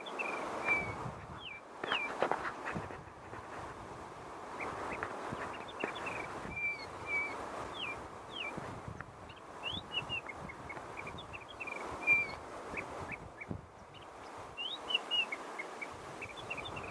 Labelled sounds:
Chestnut-vented Warbler (Curruca subcoerulea)
- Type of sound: song